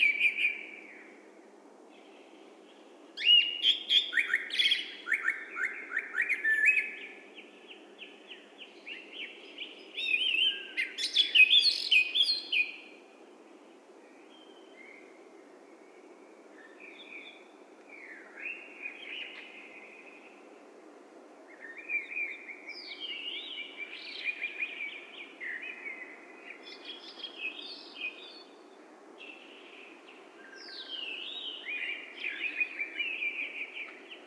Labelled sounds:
Chinese Blackbird (Turdus mandarinus)
- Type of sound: dawn song